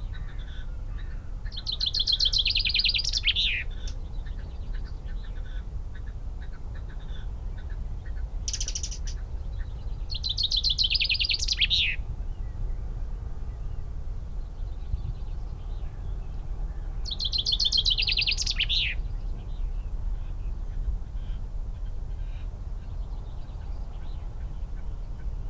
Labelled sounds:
Common Chaffinch (Fringilla coelebs)